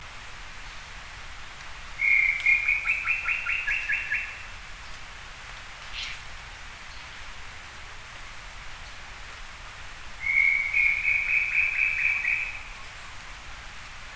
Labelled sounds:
Brown Tinamou (Crypturellus obsoletus)
- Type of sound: call
- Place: Serra da Graciosa, Paraná, Brazil
- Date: 2004-08-11 10:15
- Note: ID certainty 100%. (Archiv. tape 335 side A track 26 seq. A)